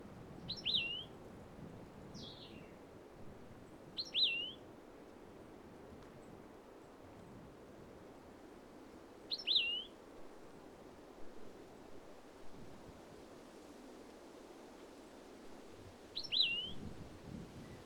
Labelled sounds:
Cuban Vireo (Vireo gundlachii)
- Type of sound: song
- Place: Cayo Coco, Ciego de Avila, Cuba
- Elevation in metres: 10
- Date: 2006-01-22